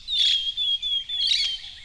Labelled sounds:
Cinnamon Becard (Pachyramphus cinnamomeus)